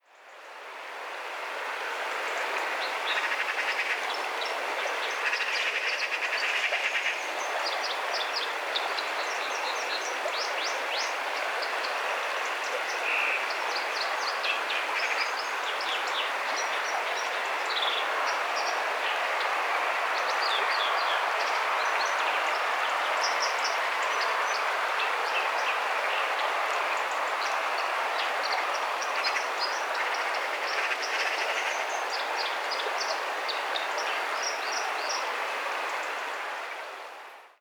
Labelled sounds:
White-throated Dipper (Cinclus cinclus)
- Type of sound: song
- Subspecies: hibernicus
- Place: Dublin, Dun Laoghaire-Rathdown, County Dublin, Ireland
- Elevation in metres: 40
- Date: 2017-12-26 09:00
- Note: Birs singing from edge of stream when I arrived, but soon stopped singing and began foraging. Sex unknown - no other Dipper present